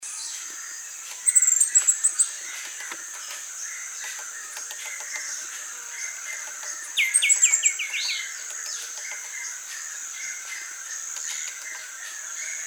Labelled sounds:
Plain-breasted Piculet (Picumnus castelnau)
- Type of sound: call, song
- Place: Isla Islandia, Loreto, Peru
- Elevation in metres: 80
- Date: 2013-07-31 12:00
- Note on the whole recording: Response to playback begging calls and song-like phrases from a recently-fledged young and adult bird about 7m up in small trees by river edge second growth near village on old river island. Adult bird was pecking as well as vocalizing